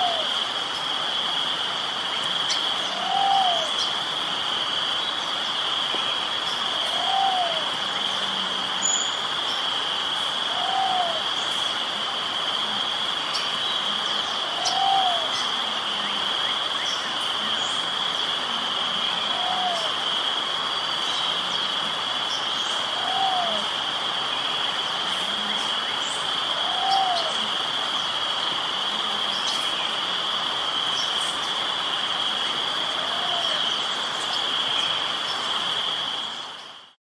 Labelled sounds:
Ruddy Pigeon (Patagioenas subvinacea)
- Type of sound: call